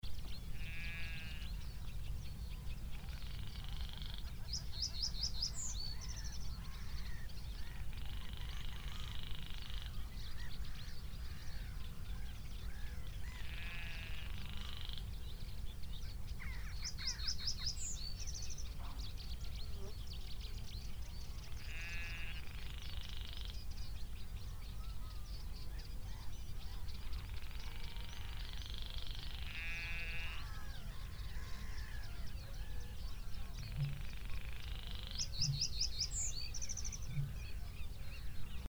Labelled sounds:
Baillon's Crake (Zapornia pusilla)
- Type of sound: song
- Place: Alkborough Flats, North Lincolnshire, England, United Kingdom
- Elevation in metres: 0
- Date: 2021-06-06 04:30